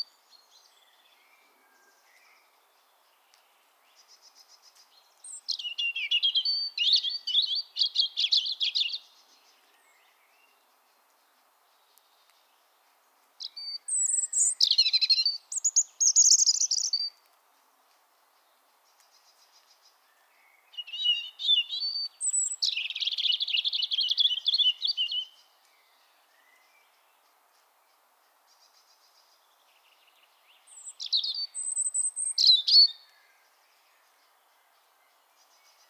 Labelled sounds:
European Robin (Erithacus rubecula)
- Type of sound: song